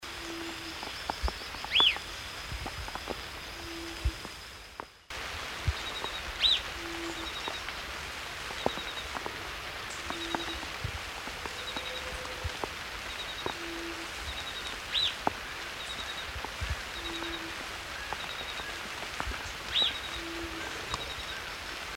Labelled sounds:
Lesser Elaenia (Elaenia chiriquensis)
- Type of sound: call
- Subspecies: albivertex
- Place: Ecuador Zamora-Chinchipe: SE Zumba: turnoff to Chito on La Chonta - El Chorro road, Ecuador
- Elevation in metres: 1150
- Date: 2004-02-12 07:00